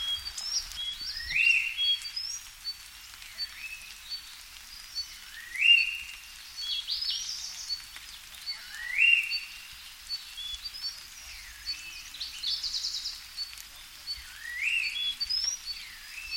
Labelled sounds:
Red-winged Laughingthrush (Trochalopteron formosum)
- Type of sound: song